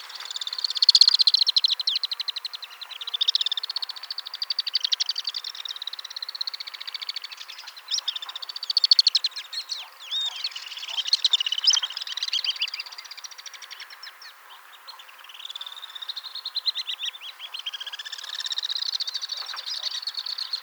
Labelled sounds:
Alpine Swift (Tachymarptis melba)
- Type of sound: flight call
- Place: Cala Moresca, Monte Argentario, Grosseto, Italy
- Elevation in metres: 250
- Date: 2011-03-31 10:30
- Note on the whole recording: from a flock. There are pursuits